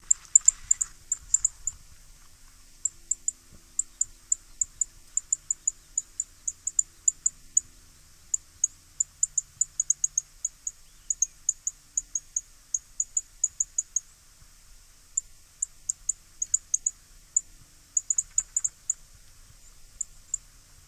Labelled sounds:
Sagebrush Sparrow (Artemisiospiza nevadensis)
- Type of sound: call
- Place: Tacna area, AZ, United States
- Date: 2007-02-15 09:45
- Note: ID certainty 90%. Either this taxon or Artemisiospiza belli, which may reach this far in winter. (Archiv. tape 500 side A track 125 seq. A)